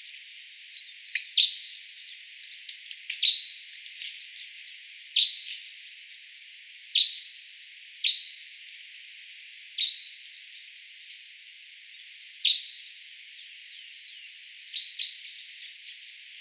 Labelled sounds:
Red Crossbill (Loxia curvirostra)
- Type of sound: song